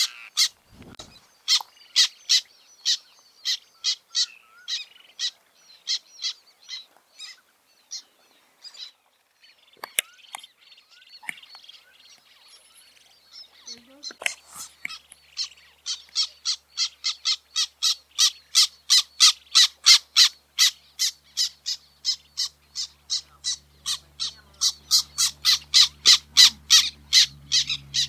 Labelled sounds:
Black Tern (Chlidonias niger)
- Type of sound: call
- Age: adult, juvenile
- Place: Lower Klamath NWR, Siskiyou County, California, United States
- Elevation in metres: 1200
- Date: 2020-07-29 15:30